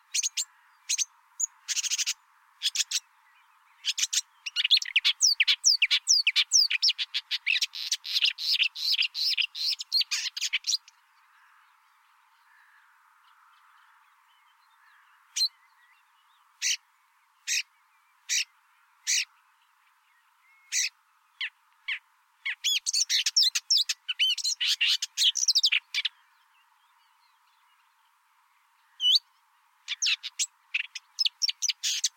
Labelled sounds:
Marsh Warbler (Acrocephalus palustris)
- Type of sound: song